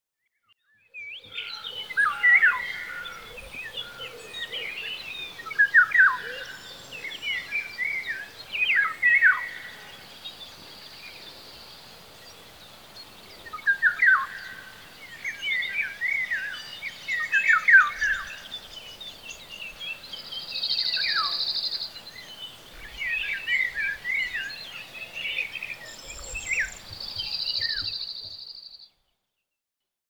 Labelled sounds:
Eurasian Golden Oriole (Oriolus oriolus)
- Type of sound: song
- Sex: male
- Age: adult
- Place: San Marco dei Cavoti, Province of Benevento, Campania, Italy
- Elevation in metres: 700
- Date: 2022-06-08 09:00